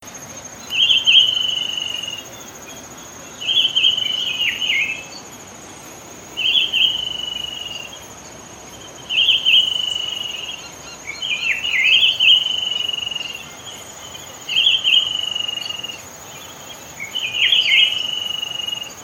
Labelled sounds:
Ashy-headed Greenlet (Hylophilus pectoralis)
- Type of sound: song
- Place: Setor Samambaia, mata seca, perto da UFG-Agronomia, Goiânia-Goiás, Brazil
- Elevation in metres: 750
- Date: 2022-02-15 8:32